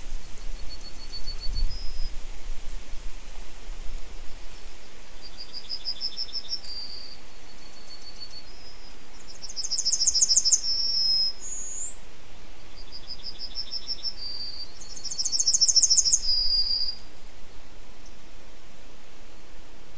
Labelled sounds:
Yellowhammer (Emberiza citrinella)
- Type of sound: song